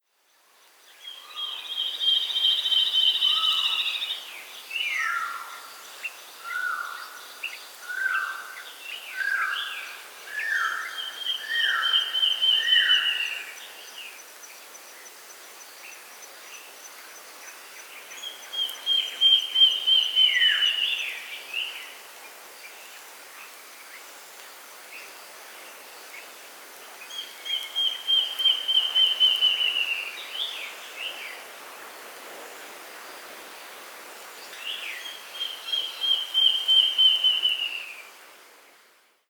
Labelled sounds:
Plaintive Cuckoo (Cacomantis merulinus)
- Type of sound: song
- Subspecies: merulinus
- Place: St. Paul's Subterranean national park, Palawan, Philippines
- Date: 1985-04-03 07:30